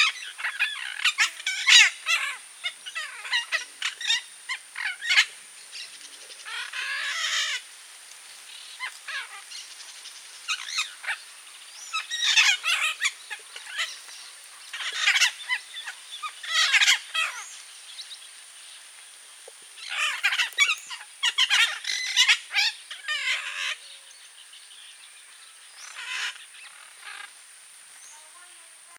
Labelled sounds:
Golden-collared Macaw (Primolius auricollis)
- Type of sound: call